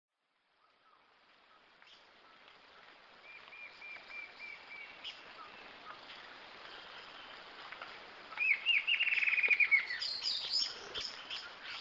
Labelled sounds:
Rufous-margined Antwren (Herpsilochmus rufimarginatus)
- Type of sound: song
- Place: APA Capivari Monos, São Paulo, SP, Brazil
- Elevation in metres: 760
- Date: 2009-05-03 08:00